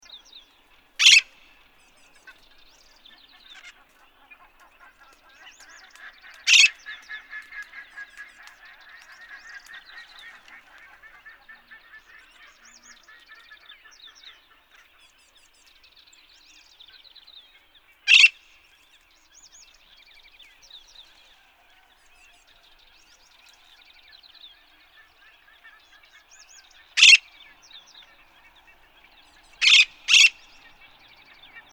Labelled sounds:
Slender-billed Parakeet (Enicognathus leptorhynchus)
- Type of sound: call
- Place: Chile Osorno, X Region, Chile
- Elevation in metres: 200
- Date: 2011-11-12 06:10